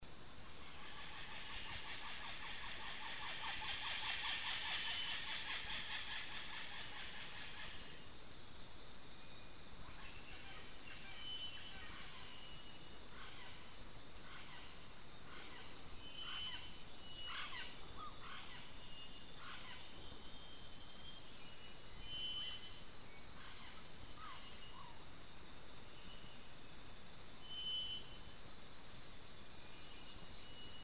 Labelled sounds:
Hispaniolan Amazon (Amazona ventralis)
- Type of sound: flight call
- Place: Baoruco NP, Dominican Republic
- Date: 2000-06-06 00:31